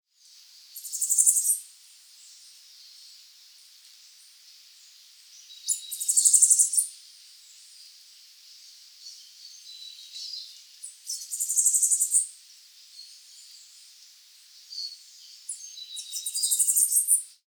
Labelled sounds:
Bananaquit (Coereba flaveola)
- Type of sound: song
- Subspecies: columbiana
- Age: adult
- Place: Universiad del Tolima, Ibagué, Tolima, Colombia
- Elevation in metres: 1200
- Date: 2019-10-20 08:00
- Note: Grabación filtrada y con intervalos acortados. Hábitat: borde de bosque secundario, en el Jardín Botánico Alexander von Humboldt